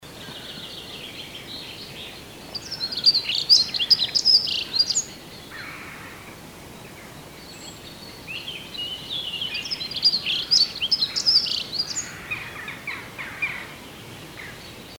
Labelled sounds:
Dunnock (Prunella modularis)
- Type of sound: song
- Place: Hallands Väderö, Sweden
- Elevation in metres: 5
- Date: 2010-05-28 05:35